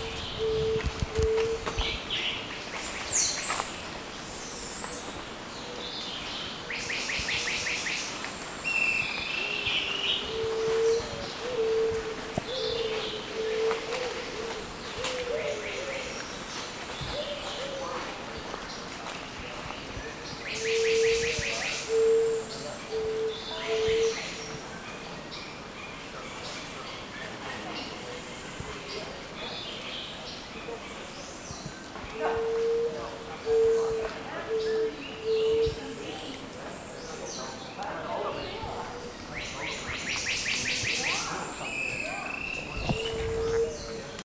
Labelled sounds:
Lesser Antillean Pewee (Contopus latirostris)